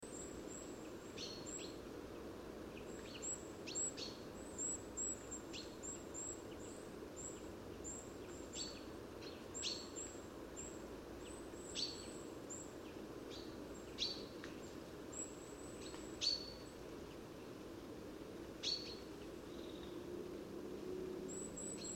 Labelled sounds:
Common Chaffinch (Fringilla coelebs)
- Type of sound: call
- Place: Saint-Pierre-la-Palud, Rhône, Auvergne-Rhône-Alpes, France
- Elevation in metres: 750
- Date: 2018-10-26 09:30